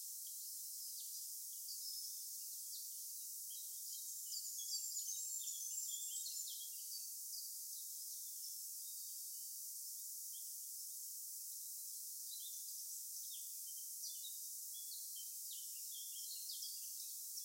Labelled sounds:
Goldcrest (Regulus regulus)
- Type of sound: song